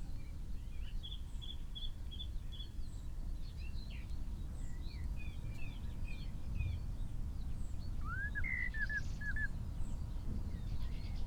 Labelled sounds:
Common Blackbird (Turdus merula)
- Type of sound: song